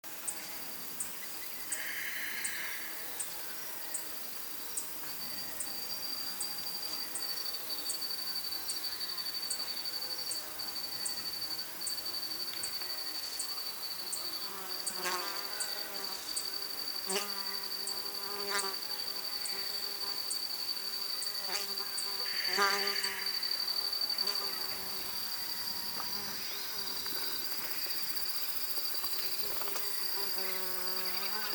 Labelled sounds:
Giant Antshrike (Batara cinerea)
- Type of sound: call
- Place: Intervales State Park. Carmo road, Brazil
- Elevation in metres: 900
- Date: 2003-02-12 08:49